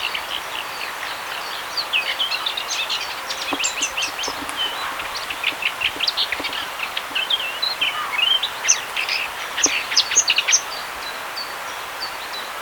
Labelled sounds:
Eastern Subalpine Warbler (Curruca cantillans)